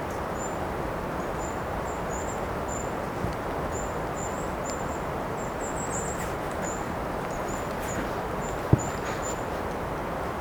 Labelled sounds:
Goldcrest (Regulus regulus)
- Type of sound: flight call